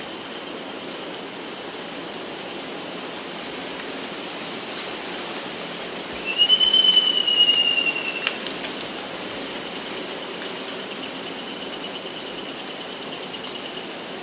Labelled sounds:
Slaty-crowned Antpitta (Grallaricula nana)